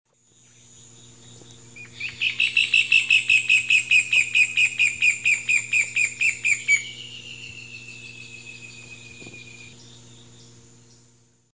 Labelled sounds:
Pale-legged Hornero (Furnarius leucopus)
- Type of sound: duet
- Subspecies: tricolor
- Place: San Martín: Upaquihua, ca. 27 km S of Tarapoto, Peru
- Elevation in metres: 320